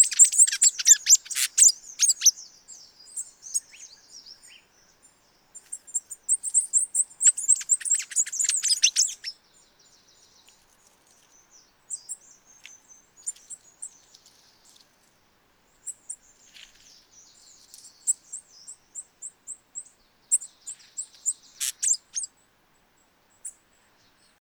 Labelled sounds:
Black-headed Hemispingus (Pseudospingus verticalis)
- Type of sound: song